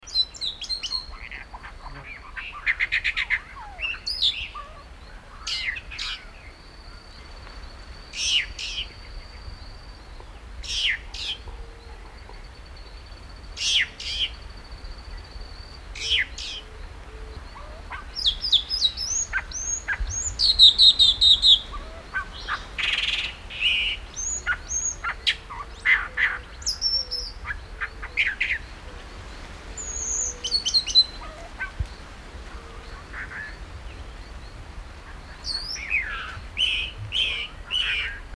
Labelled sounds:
Long-tailed Mockingbird (Mimus longicaudatus)
- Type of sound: call, song
- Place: Lambayeque: El Tocto, Peru
- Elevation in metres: 300
- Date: 2008-08-22 07:00